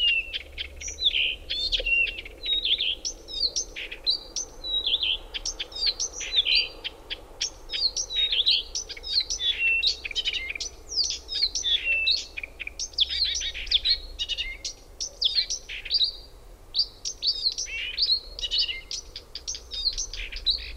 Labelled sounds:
Blyth's Reed Warbler (Acrocephalus dumetorum)